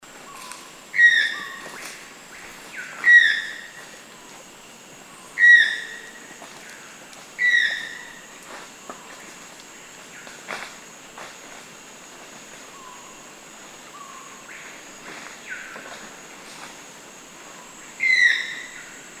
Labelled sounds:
Channel-billed Toucan (Ramphastos vitellinus)
- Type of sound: canto
- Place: Acampamento do IFT - M1, Paragominas-PA, Pará, Brazil
- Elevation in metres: 159
- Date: 2017-04-10 10:50